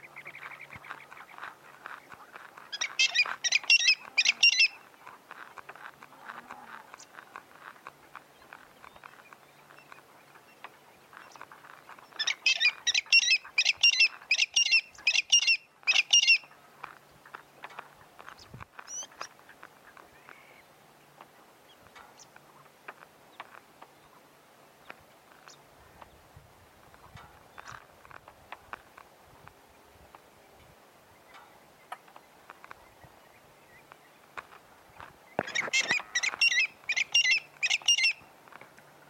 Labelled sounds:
Orange River Francolin (Scleroptila gutturalis)
- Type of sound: call
- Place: Welgevonden, DWD gravel road, Bloemfontein, Free State, South Africa
- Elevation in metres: 1500
- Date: 2017-04-26 07:30